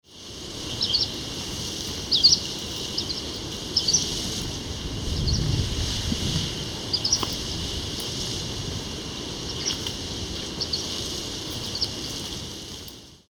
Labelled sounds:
Hume's Leaf Warbler (Phylloscopus humei)
- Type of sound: call
- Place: Grenen, Skagen, Frederikshavn Municipality, North Denmark Region, Denmark
- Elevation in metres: 0
- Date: 2023-09-25 11:00
- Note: Very rare visitor to Denmark. Recorded in strong 12 m/sec wind and very noisy surroundings with leaves and reed. Pass filter used both above and below the call